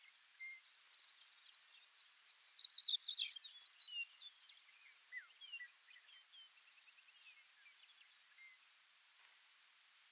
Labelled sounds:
Sprague's Pipit (Anthus spragueii)
- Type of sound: flight song